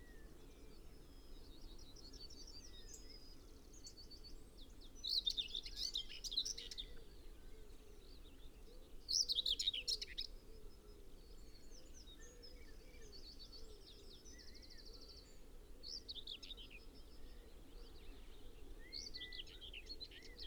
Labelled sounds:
Common Whitethroat (Curruca communis)
- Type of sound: song